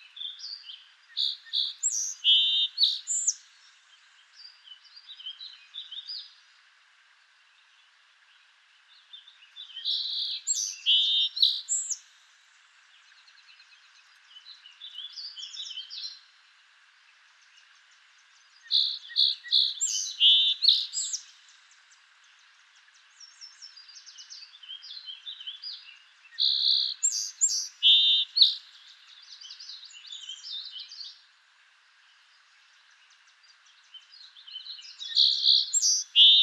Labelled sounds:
Song Sparrow (Melospiza melodia)
- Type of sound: song